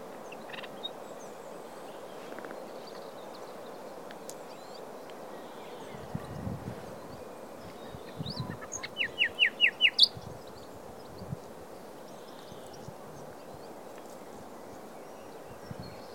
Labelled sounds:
Common Nightingale (Luscinia megarhynchos)
- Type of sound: song